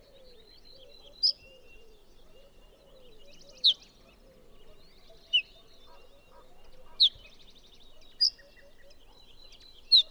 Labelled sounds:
Ortolan Bunting (Emberiza hortulana)
- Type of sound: call